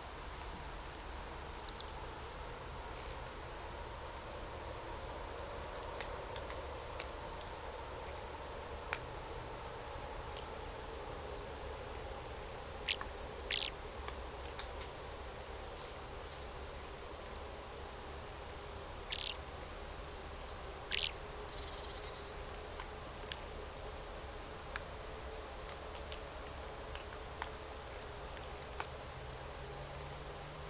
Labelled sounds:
Bohemian Waxwing (Bombycilla garrulus)
- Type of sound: song